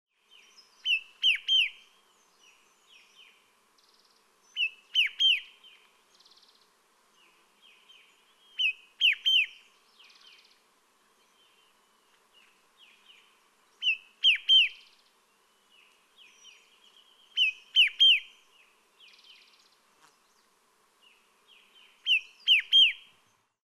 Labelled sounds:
Himalayan Shrike-babbler (Pteruthius ripleyi)